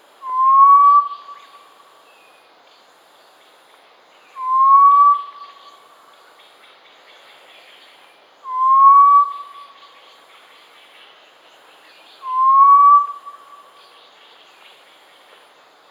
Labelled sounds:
Hill Partridge (Arborophila torqueola)
- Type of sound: song